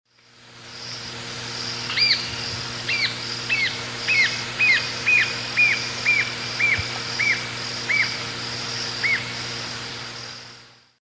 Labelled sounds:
Paradise Jacamar (Galbula dea)
- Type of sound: song
- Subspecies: brunneiceps
- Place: Loreto: 3 km SE of Jeberos, Peru
- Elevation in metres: 165